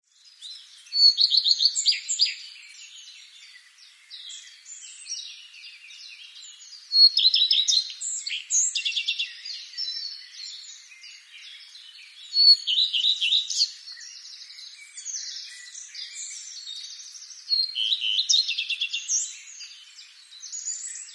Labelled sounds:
Common Redstart (Phoenicurus phoenicurus)